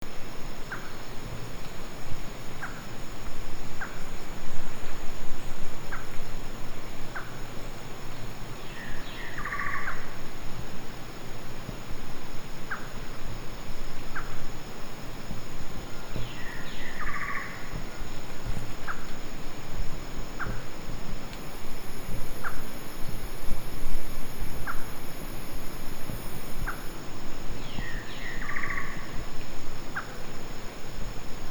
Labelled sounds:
Barred Forest Falcon (Micrastur ruficollis)
- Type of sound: call
- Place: Ramal Seringal Cachoeira, Xapuri, Acre, Brazil
- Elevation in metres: 260
- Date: 2013-06-24 05:30